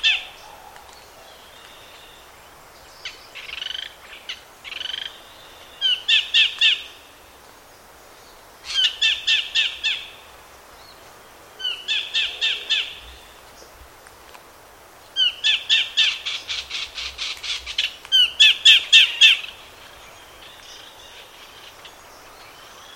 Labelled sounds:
Collared Kingfisher (Todiramphus chloris)
- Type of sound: call